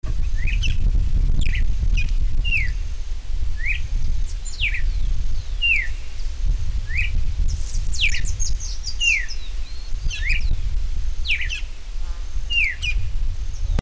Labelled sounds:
Red-crested Cardinal (Paroaria coronata)
- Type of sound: song
- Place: Distrito Itaí, Ijuí, Rio Grande do Sul, Brazil
- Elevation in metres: 250
- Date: 2008-09-19